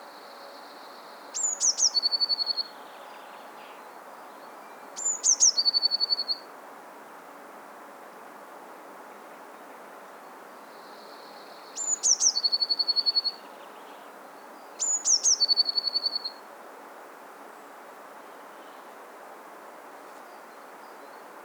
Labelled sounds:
Eurasian Blue Tit (Cyanistes caeruleus)